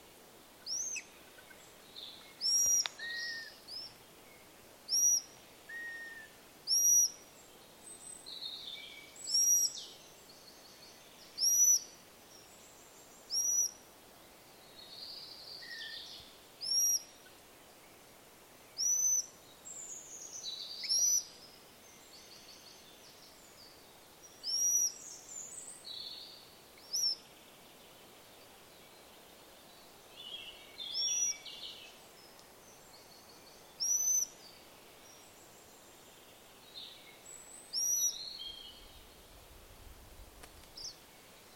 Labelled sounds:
Eurasian Pygmy Owl (Glaucidium passerinum)
- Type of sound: call